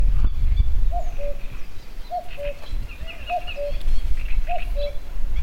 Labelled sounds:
Common Cuckoo (Cuculus canorus)
- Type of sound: song
- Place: Baix Ebre (near Deltebre), Tarragona, Catalonia, Spain
- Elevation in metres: 0
- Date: 2021-05-30 09:00